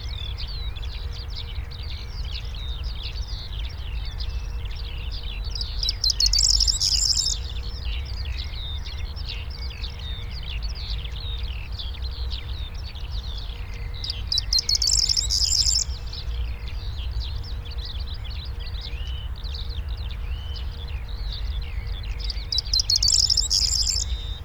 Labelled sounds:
Corn Bunting (Emberiza calandra)